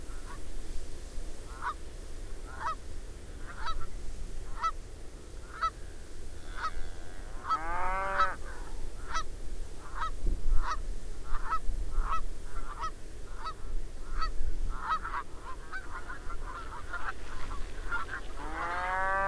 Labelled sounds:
Canada Goose (Branta canadensis)
- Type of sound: call, flight call
- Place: Suffolk Coastal District, Suffolk, England, United Kingdom
- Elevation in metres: 0
- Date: 2014-11-13 08:40
- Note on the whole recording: Canada geese ... not filtered ... parabolic ... very windy ... taking off through a herd of cattle